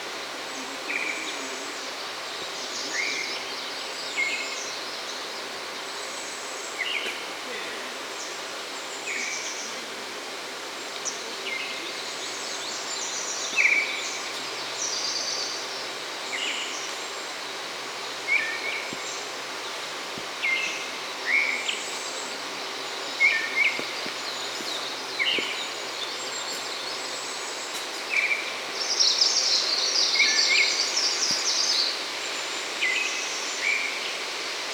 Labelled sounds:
Eyebrowed Thrush (Turdus obscurus)
- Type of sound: song
- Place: Slyudyansky District, Buryatia, Russian Federation
- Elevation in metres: 500
- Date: 2019-06-20 04:00